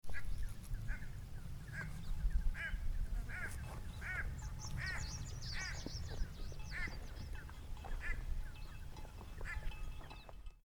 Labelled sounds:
White-bellied Go-away-bird (Crinifer leucogaster)
- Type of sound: call
- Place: Magadi road near Olongosai, Rift Valley, Kenya
- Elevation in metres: 1000
- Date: 2008-06-29 09:00